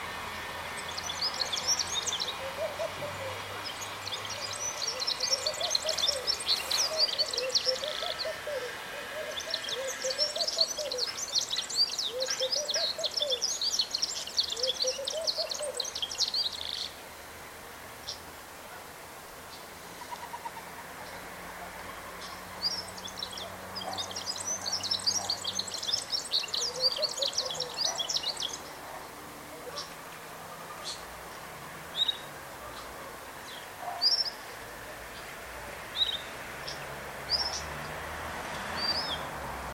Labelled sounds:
Cape Canary (Serinus canicollis)
- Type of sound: song
- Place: Graaff-Reinet, Western District, Eastern Cape, South Africa
- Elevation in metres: 750
- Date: 2017-08-05 11:30